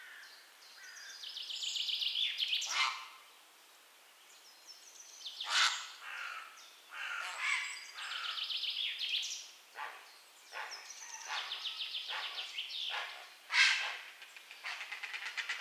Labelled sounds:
Grey Heron (Ardea cinerea)
- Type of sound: begging call, call, flight call
- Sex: female, male
- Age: juvenile
- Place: Wäldchen b. Grünsink (near Hofstetten), Landsberg am Lech, Oberbayern, Bayern, Germany
- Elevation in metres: 650
- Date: 2017-06-11 06:21
- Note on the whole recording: A little colony of probably 9 nests in a small field wood just behind the plots of a little settlement. The nests are nearly unvisible, built in high tight pines. Beside the begging calls of the nestlings there are several gurgling and shrieking calls of the adults, more or less excited, flight calls and maybe threat calls. Same scenario as in XC261369 and preveous and following recordings